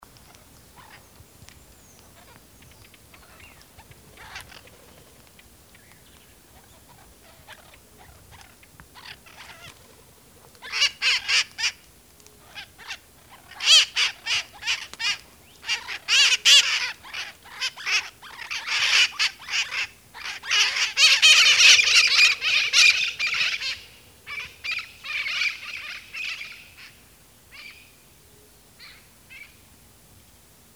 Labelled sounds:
Mitred Parakeet (Psittacara mitratus)
- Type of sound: call
- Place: Salta: Quebrada de la Horqueta 2, Argentina
- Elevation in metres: 1220
- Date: 2017-11-18 07:40
- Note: Group feeding and taking off